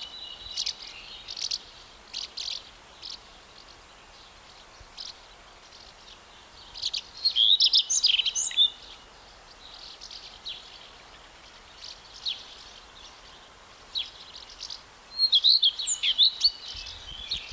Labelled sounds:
Common Redstart (Phoenicurus phoenicurus)
- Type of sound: song